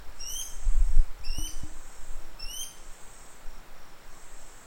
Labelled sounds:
Rufous-thighed Hawk (Accipiter erythronemius)
- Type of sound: call
- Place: PETP Jacarandá, Teresópolis, State of Rio de Janeiro, Brazil
- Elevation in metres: 1100
- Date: 2016-01-02 11:15
- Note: Canopy of montane forest